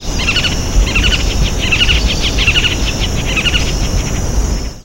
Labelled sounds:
Yellow-tufted Woodpecker (Melanerpes cruentatus)
- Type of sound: call
- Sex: male
- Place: Altazes, Amazonas State, Brazil
- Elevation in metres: 30
- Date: 2013-09-01 09:00